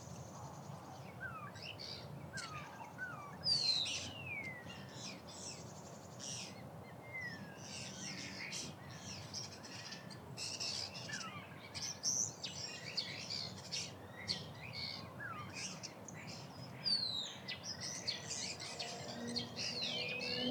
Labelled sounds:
Short-toed Treecreeper (Certhia brachydactyla)